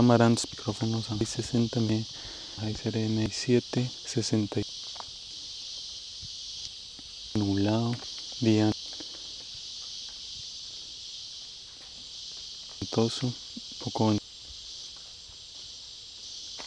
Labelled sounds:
Long-billed Hermit (Phaethornis longirostris)
- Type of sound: song